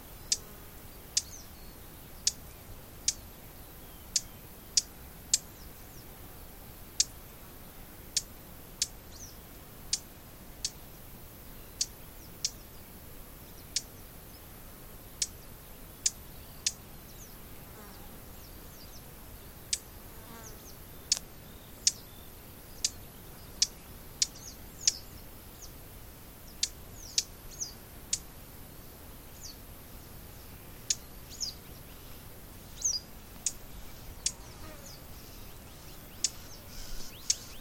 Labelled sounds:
Lesser Whitethroat (Curruca curruca)
- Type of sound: alarm call
- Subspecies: curruca
- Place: Törökszentmiklós, Törökszentmiklós District, Jász-Nagykun-Szolnok, Hungary
- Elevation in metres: 80
- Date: 2019-06-15 08:00